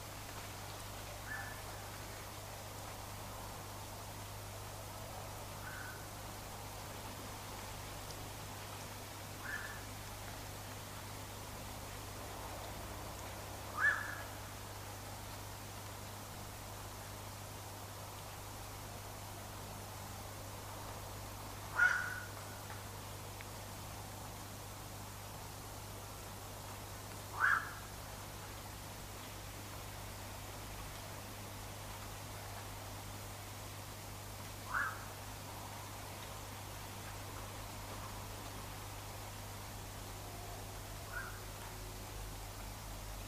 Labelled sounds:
Black-crowned Night Heron (Nycticorax nycticorax)
- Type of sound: nocturnal flight call
- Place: Pléhédel, Côtes-d'Armor, Bretagne, France
- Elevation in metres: 90
- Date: 2021-08-10 05:30